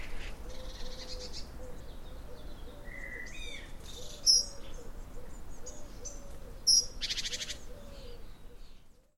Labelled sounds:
Great Tit (Parus major)
- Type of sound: call
- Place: Bangor, North Down, Northern Ireland, United Kingdom
- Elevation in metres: 30
- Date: 2013-06-09 05:30
- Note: This recording contains calls from both Great Tit and Blue Tit. Therefore, the same recording has been added to XC for Blue Tit at XC202479. The text (repeated from XC202479) applies equally to Great Tit: 'Blue Tit delivering its standard conversational trill (I prefer to call the sound 'revving'). This is a year-round call and is quite similar to an equivalent vocalisation in Great Tit. For more detailed discussion see [Great Tit] XC202429 and [Blue Tit] XC202431. The Blue Tit revving is recorded only within the first two seconds. At 0:04 a Great Tit delivers a single Dunnock-like 'peep' and does so again at 0:06 at which moment is then switches immediately to include its diagnostic revving. Hence, the recording facilitates hearing - and comparing - revving from both Blue Tit (within the first two seconds) and Great Tit (0:07).'